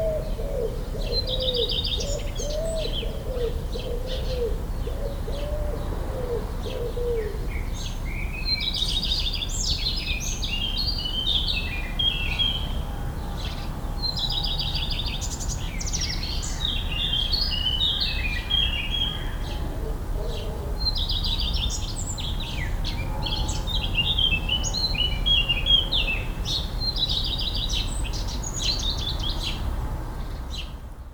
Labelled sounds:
Common Redstart (Phoenicurus phoenicurus)
- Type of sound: song